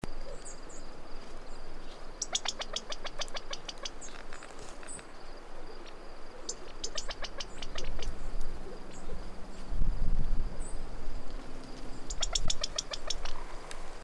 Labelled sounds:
California Quail (Callipepla californica)
- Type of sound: call
- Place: Pedder Bay, Metchosin, Vancouver Island, BC, Canada
- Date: 2012-09-22 09:46